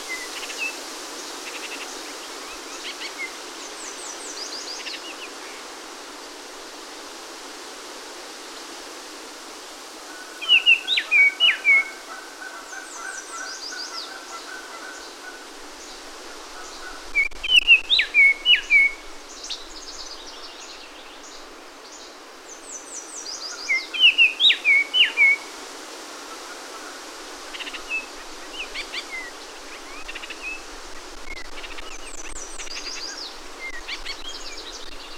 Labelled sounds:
Baltimore Oriole (Icterus galbula)
- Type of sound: jumbled song and calls